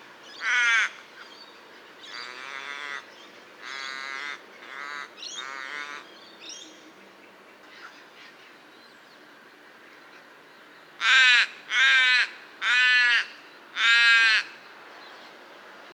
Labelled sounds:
Little Raven (Corvus mellori)
- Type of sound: call